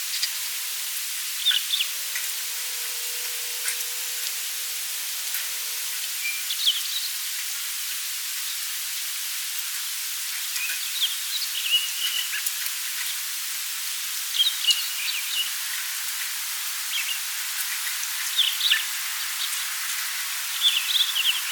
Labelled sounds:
Townsend's Solitaire (Myadestes townsendi)
- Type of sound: call
- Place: Fort Collins, Larimer County, Colorado, United States
- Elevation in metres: 1600
- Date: 2016-01-10 10:30
- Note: A complex call type and partial song. Residential neighborhood. Recording edited for clarity. An American Robin calls twice in background